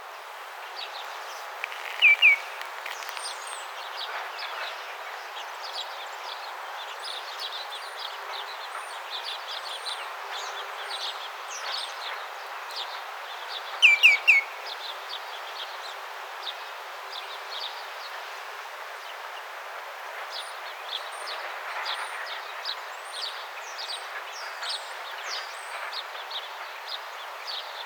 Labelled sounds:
Common Greenshank (Tringa nebularia)
- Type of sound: alarm call, call, flight call
- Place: Gillman, City of Port Adelaide Enfield, South Australia, Australia
- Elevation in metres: 0
- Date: 2023-01-10 08:30